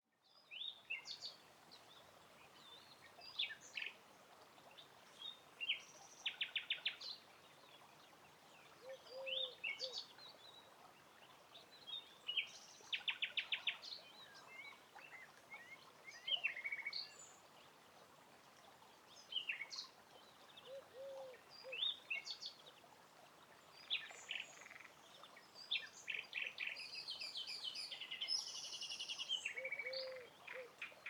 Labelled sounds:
Common Nightingale (Luscinia megarhynchos)
- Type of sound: song
- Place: Entroncamento da Ribeira da Assêca e Pego do Inferno, Tavira, Faro, Portugal
- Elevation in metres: 10
- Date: 2021-04-16 10:52